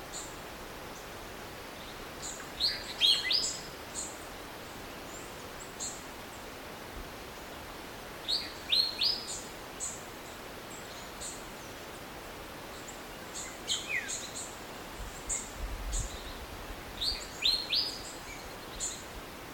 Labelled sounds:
Golden-winged Cacique (Cacicus chrysopterus)